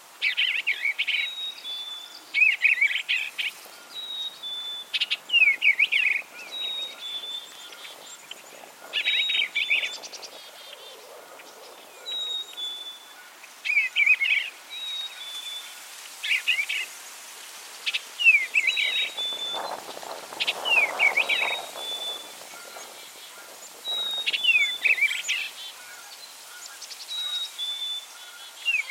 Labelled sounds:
Eastern Bluebird (Sialia sialis)
- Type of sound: song